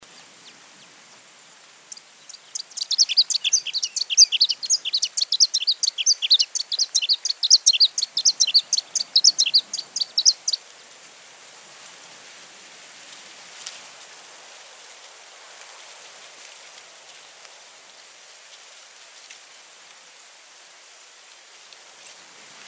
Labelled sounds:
Long-tailed Reed Finch (Donacospiza albifrons)
- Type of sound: flight call, song
- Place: Wet pasture north of Trinidad, Beni dept., Bolivia
- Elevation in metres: 150
- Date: 2014-09-04 11:30